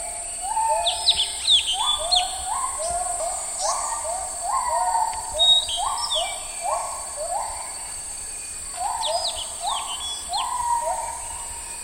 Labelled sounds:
Blue-rumped Parrot (Psittinus cyanurus)
- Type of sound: call, song
- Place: Jemaluang, Mersing, Johor, Malaysia
- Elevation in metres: 30
- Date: 2014-07-21 09:30